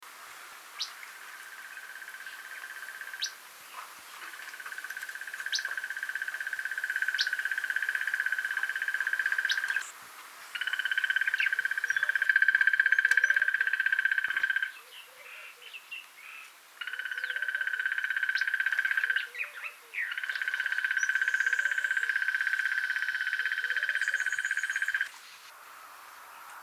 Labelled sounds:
Crested Barbet (Trachyphonus vaillantii)
- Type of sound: song
- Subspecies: vaillantii
- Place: Faan Meintjes Nature Reserve (near Klerksdorp), Southern DC, North West, South Africa
- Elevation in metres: 1400
- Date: 2019-10-28 08:41